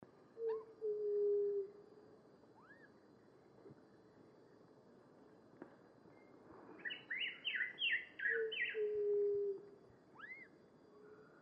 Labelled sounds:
White-tipped Dove (Leptotila verreauxi)
- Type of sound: song
- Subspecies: angelica
- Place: Arroyo La Aduana, Álamos, Sonora, Mexico
- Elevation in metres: 600
- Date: 2018-07-23 07:46
- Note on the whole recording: L. v. santiago now = angelica; different from the other one recorded today